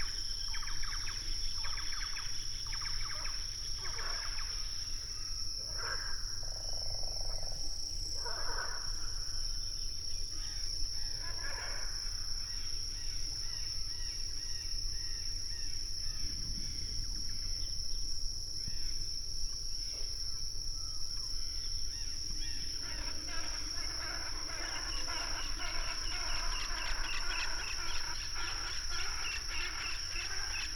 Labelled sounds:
Lineated Woodpecker (Dryocopus lineatus)
- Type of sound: drumming